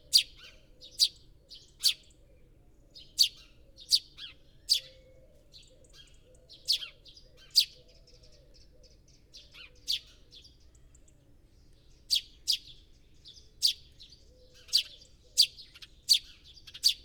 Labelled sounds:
Eurasian Tree Sparrow (Passer montanus)
- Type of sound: call